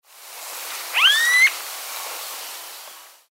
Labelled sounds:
Smooth-billed Ani (Crotophaga ani)
- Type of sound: song
- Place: Argentina Acambuco, Tartagal, Salta, Argentina
- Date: 2005-03-24